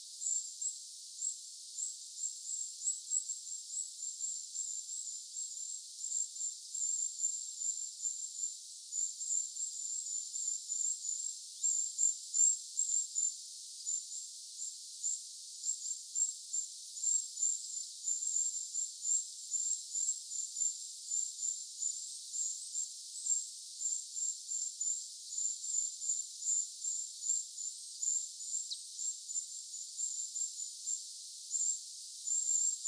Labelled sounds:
Goldcrest (Regulus regulus)
- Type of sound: call